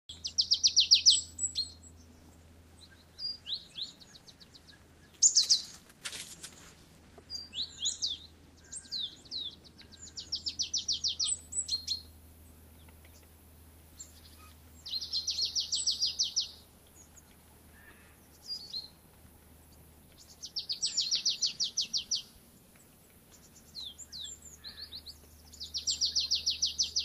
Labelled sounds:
Marsh Tit (Poecile palustris)
- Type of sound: song
- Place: Brandenburg (near Storkow (Mark)), Brandenburg, Germany
- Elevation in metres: 40
- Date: 2017-01-09 08:20